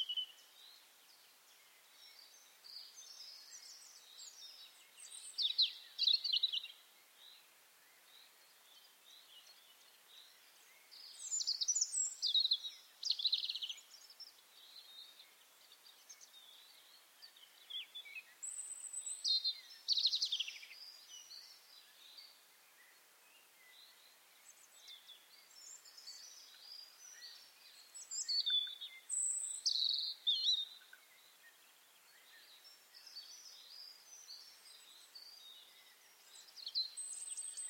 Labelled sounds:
European Robin (Erithacus rubecula)
- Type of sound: song